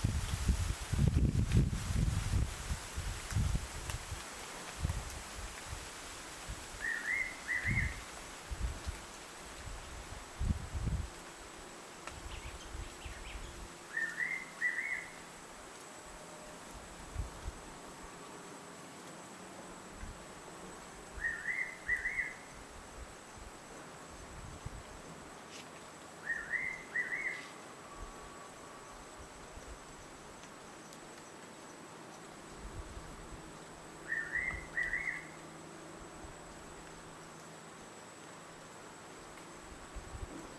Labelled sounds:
Fairy Pitta (Pitta nympha)
- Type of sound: song